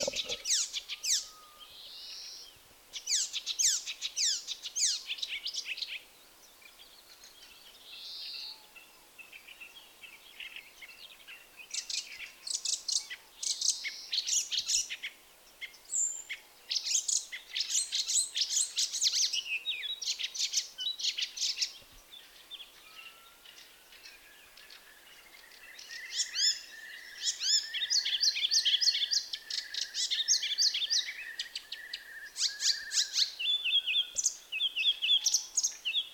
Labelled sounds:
Icterine Warbler (Hippolais icterina)
- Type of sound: song
- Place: Sjömyra, Delsbo, Hälsingland, Sweden
- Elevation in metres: 50
- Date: 2019-05-31 05:30
- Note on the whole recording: Bird was singing from birch tree close to a marshland